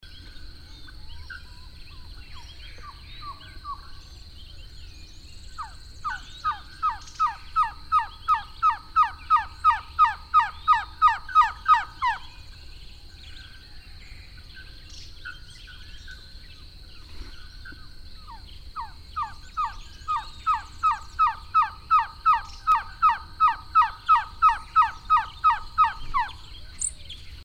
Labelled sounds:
Green-backed Trogon (Trogon viridis)
- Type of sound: song
- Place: Itanhaem. Chacaras Bopiranga, Brazil
- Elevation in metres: 20
- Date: 2001-10-03 06:20